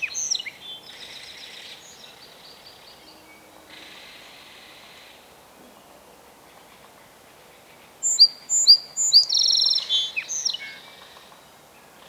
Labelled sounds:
Song Sparrow (Melospiza melodia)
- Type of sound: song